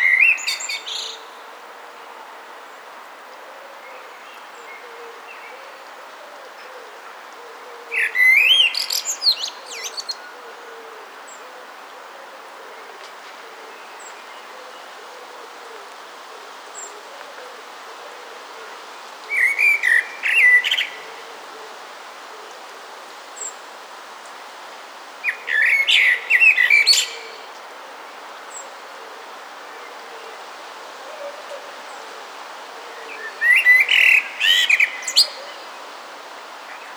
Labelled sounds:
Common Blackbird (Turdus merula)
- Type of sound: song